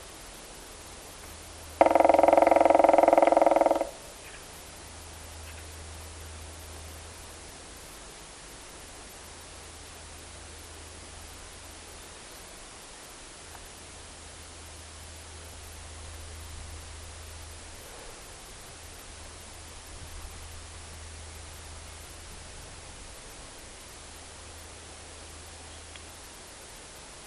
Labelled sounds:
Grey-headed Woodpecker (Picus canus)
- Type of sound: drumming
- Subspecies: canus
- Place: Lemland, Ahvenanmaan maalaiskunta, Finland
- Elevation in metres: 0
- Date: 2013-05-01 13:00
- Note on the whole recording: Intervals are edited